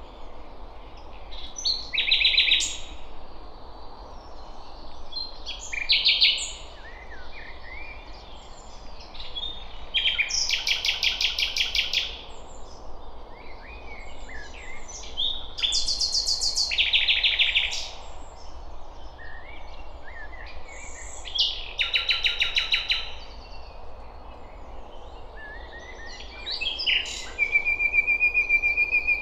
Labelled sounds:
Common Nightingale (Luscinia megarhynchos)
- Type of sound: song